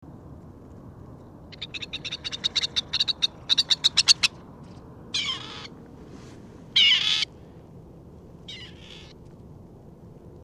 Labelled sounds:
Grey Partridge (Perdix perdix)
- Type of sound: flight call, song
- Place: Lampertheim, Hessen, Germany
- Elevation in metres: 90
- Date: 2010-04-02 20:50
- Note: bird flying in close by, first flight calls then song. Recording Equipment: Telinga Pro7 + Tascam HDP2